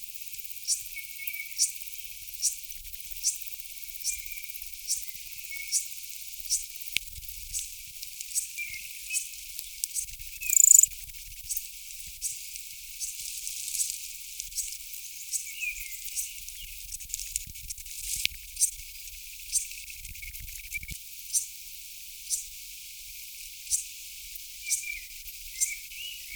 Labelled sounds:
Illyrican Walking Bush-cricket (Psorodonotus illyricus)
- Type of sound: calling song
- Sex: male
- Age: adult
- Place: Istra, Mt. Ucka (Mt. Maggiore), Croatia
- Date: 1979-07-21 15:00
- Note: Filename: psil7902.wav; tape no.: U12g; oder andere Tiere aus dieser Population